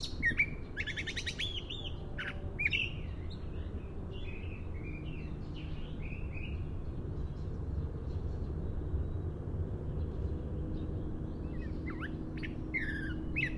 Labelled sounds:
Curve-billed Thrasher (Toxostoma curvirostre)
- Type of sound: call, song
- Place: Mx, Distrito Federal, Lomas de Bezares, Calle Colina, Mexico
- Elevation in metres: 2400
- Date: 2016-03-06 06:30
- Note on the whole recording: wildtronics two brd responding each other